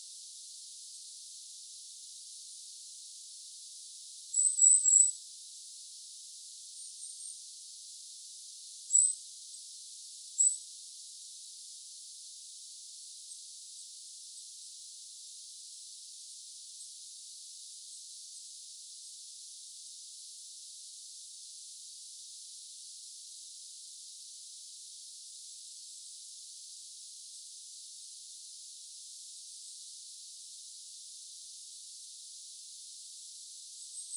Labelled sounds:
Goldcrest (Regulus regulus)
- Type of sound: call